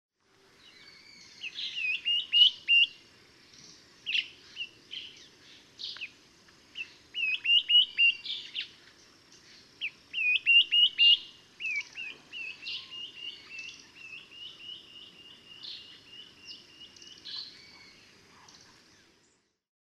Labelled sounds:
Common Woodshrike (Tephrodornis pondicerianus)
- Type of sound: song
- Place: Keoladeo National Park, Bharatpur, Rajasthan, India
- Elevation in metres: 170
- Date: 2019-02-19 10:00